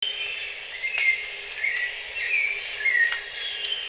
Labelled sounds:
Hauxwell's Thrush (Turdus hauxwelli)
- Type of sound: song
- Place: Purus River, Boca do Acre, State of Amazonas, Brazil
- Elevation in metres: 1505
- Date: 2017-06-23 07:00
- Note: FCF 2706